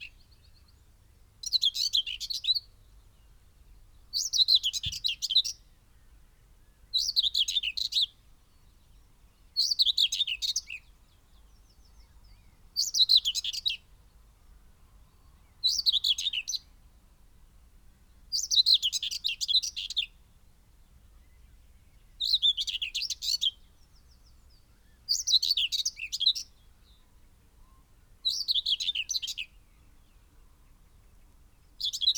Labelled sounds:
Common Whitethroat (Curruca communis)
- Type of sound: song